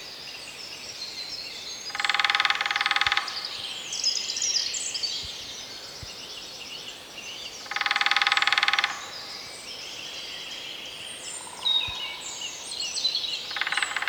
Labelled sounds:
Lesser Spotted Woodpecker (Dryobates minor)
- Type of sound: drumming